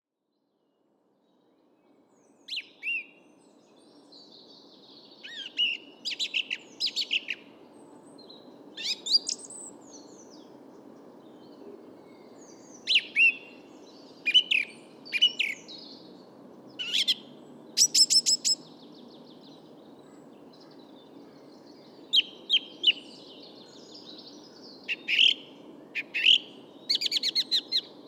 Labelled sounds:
Song Thrush (Turdus philomelos)
- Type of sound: song
- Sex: male
- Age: adult
- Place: Arrondissement d'Argelès-Gazost (near Lourdes), Hautes-Pyrénées, Occitanie, Cité Saint-Pierre SW, France
- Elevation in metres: 480
- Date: 2024-02-21 10:16
- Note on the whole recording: With the background of Lourdes. From the motocross pathway